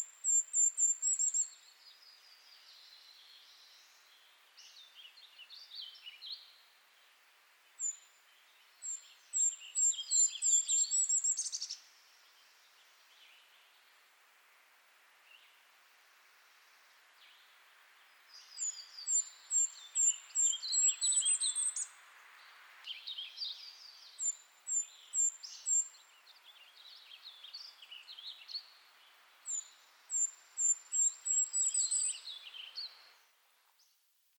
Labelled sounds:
Golden-crowned Kinglet (Regulus satrapa)
- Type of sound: song